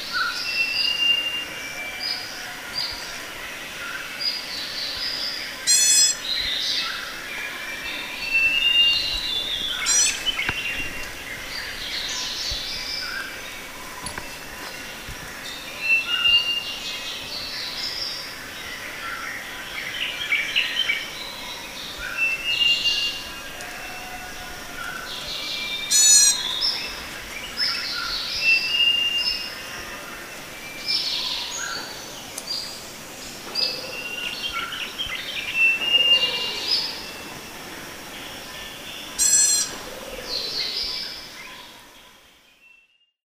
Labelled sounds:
Grey-backed Camaroptera (Camaroptera brevicaudata)
- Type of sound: call